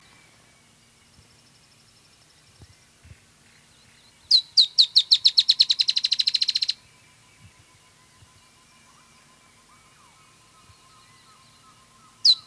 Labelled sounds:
Dusky-tailed Antbird (Drymophila malura)